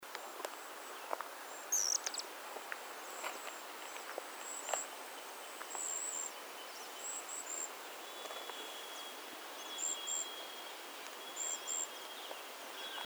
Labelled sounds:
Band-rumped Swift (Chaetura spinicaudus)
- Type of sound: flight call
- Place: Poti Hill, N Palumeu, Suriname
- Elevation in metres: 195
- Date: 2011-03-12 12:05
- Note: Calls from flyby group of about 5 birds over large granite plate